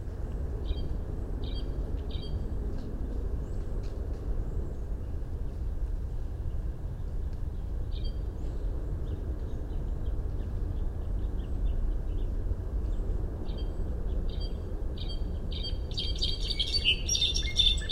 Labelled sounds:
Brown-backed Solitaire (Myadestes occidentalis)
- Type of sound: song